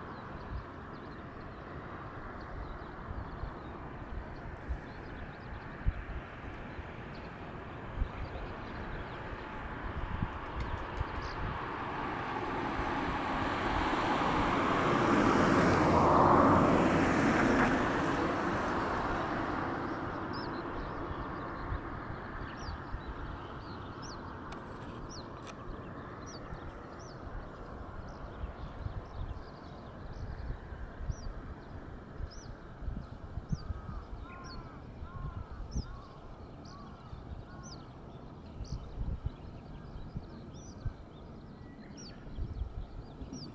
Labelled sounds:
Eurasian Skylark (Alauda arvensis)
- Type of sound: song